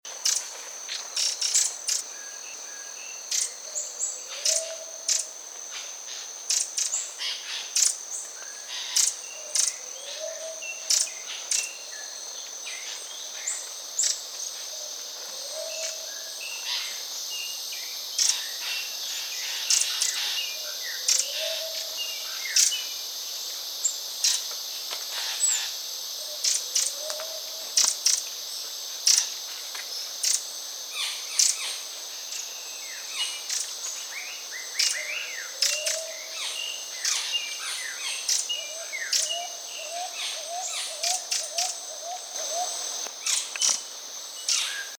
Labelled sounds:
Emperor Fairywren (Malurus cyanocephalus)
- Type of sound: call
- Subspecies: mysorensis
- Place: Biak, Papua Barat (West Papua), Indonesia
- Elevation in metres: 120
- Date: 2013-07-15 08:53